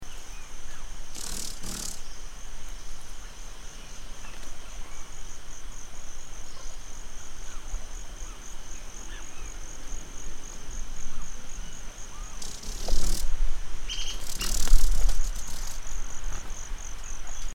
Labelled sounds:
White-bearded Manakin (Manacus manacus)
- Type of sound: wing whirr
- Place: Reserva Ecológica de Guapi Açu (REGUA), RJ, Brazil
- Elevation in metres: 30
- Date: 2014-08-04 15:48